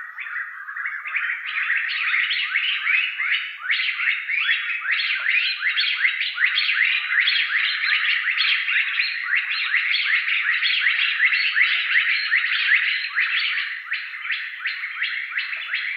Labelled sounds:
Stone Partridge (Ptilopachus petrosus)
- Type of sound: song